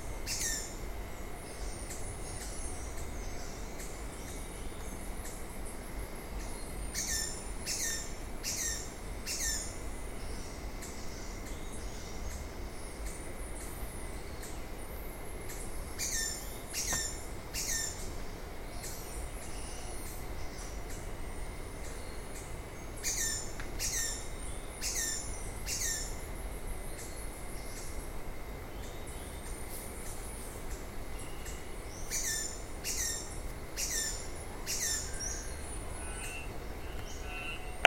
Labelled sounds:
Slaty-capped Flycatcher (Leptopogon superciliaris)
- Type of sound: dawn song